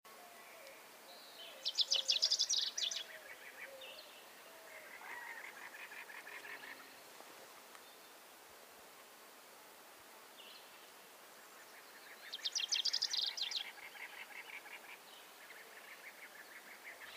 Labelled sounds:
Rufous-crowned Sparrow (Aimophila ruficeps)
- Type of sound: song
- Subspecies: scottii
- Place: Silver Creek, Cave Creek Canyon, Cochise County, Arizona, United States
- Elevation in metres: 1600
- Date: 2008-07-31